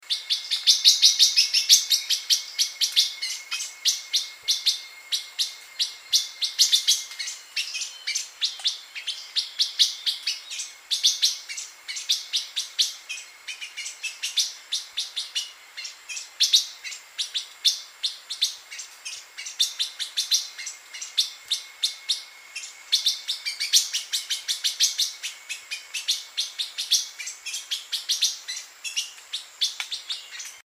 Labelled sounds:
Amazonian Grosbeak (Cyanoloxia rothschildii)
- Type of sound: call
- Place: Junglaven Lodge, Amazonas, Venezuela
- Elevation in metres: 120
- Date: 2009-03-10